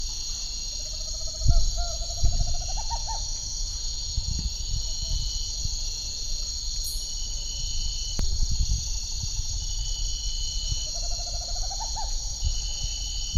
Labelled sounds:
Tropical Screech Owl (Megascops choliba)
- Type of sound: song
- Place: Morro de Calzada, San Martin, Peru
- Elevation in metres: 1000
- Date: 2006-09-27 20:00
- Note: Quite a distance, birds not seen